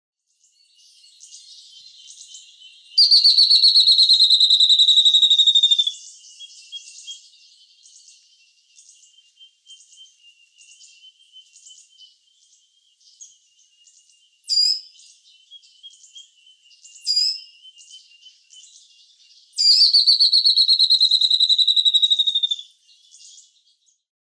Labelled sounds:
Sierra Nevada Antpitta (Grallaria spatiator)
- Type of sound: song
- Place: Santa Marta Lorenzo road, Magdalena, Colombia
- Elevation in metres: 500
- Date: 1994-01-03 06:00
- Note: ID certainty 100%. (Archiv. tape 24 side A track 55 seq. B)